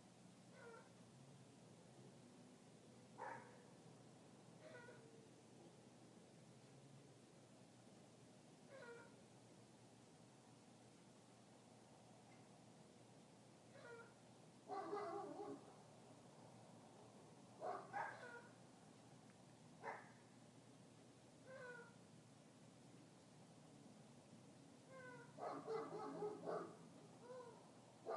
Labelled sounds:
Great Horned Owl (Bubo virginianus)
- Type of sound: call